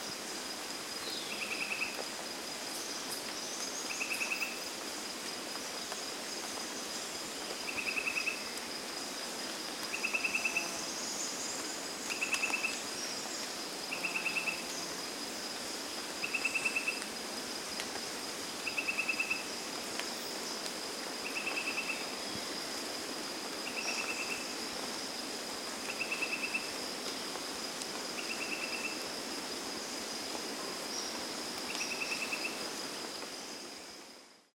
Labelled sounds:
White-crowned Tapaculo (Scytalopus atratus)
- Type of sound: song